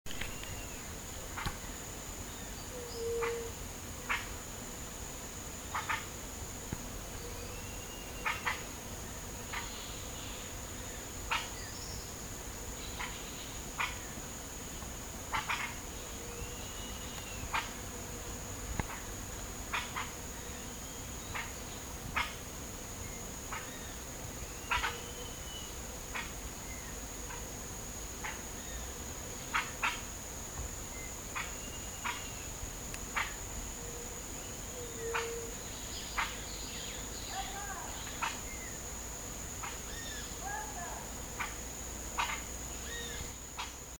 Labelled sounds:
Crested Oropendola (Psarocolius decumanus)
- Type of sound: call
- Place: Coloso, Sucre, Montes de Maria, Colombia
- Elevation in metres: 300
- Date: 2011-08-08 08:00